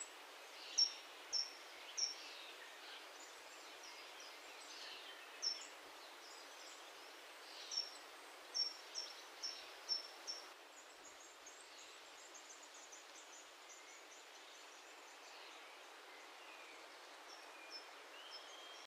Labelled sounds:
Short-toed Treecreeper (Certhia brachydactyla)